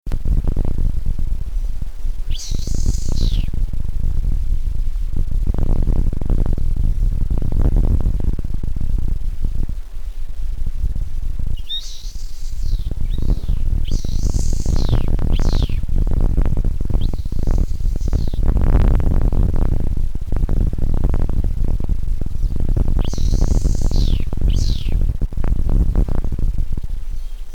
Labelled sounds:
Mourning Sierra Finch (Rhopospina fruticeti)
- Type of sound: song
- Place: Puqlio, Ayacucho, Peru
- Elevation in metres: 3400
- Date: 2005-01-02 8:00